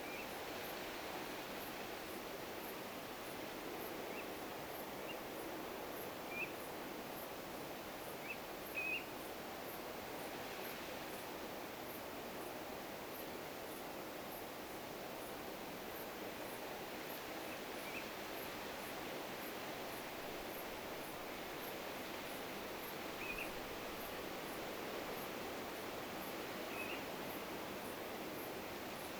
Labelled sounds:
Common Ringed Plover (Charadrius hiaticula)
- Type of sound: nocturnal flight call